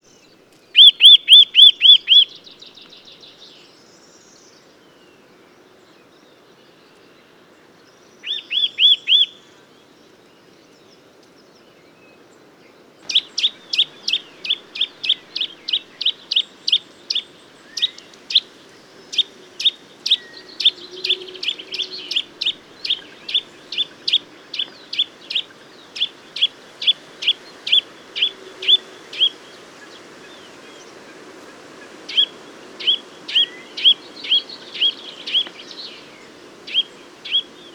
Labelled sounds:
Eurasian Nuthatch (Sitta europaea)
- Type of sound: alarm call, call
- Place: PN de Monfrague, Extremadura, Spain
- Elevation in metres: 280
- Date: 2013-04-02 12:28